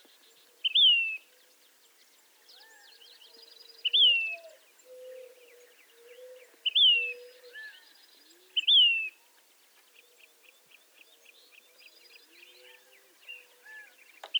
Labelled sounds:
Say's Phoebe (Sayornis saya)
- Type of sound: song